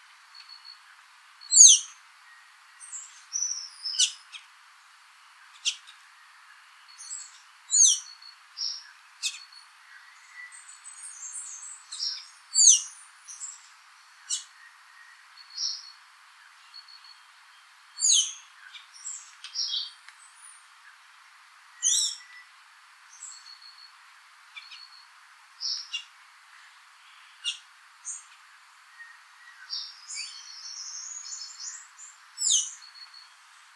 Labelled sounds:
Blue-grey Tanager (Thraupis episcopus)